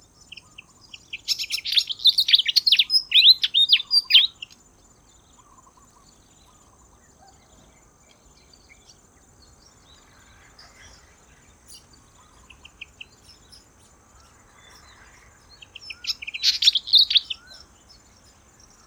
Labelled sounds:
Malaysian Pied Fantail (Rhipidura javanica)
- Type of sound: song
- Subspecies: longicauda
- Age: adult
- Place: Thap Yao (near Bangkok), Lat Krabang, Krung Thep Maha Nakhon, Thailand
- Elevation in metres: 0
- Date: 2023-12-13 07:12